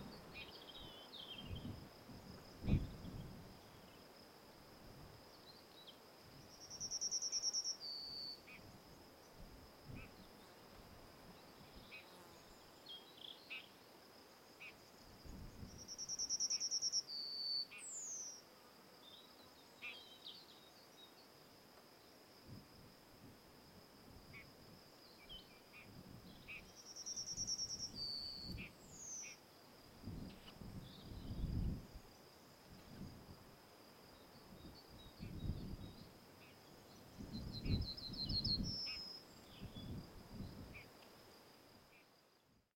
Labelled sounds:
Yellowhammer (Emberiza citrinella)
- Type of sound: song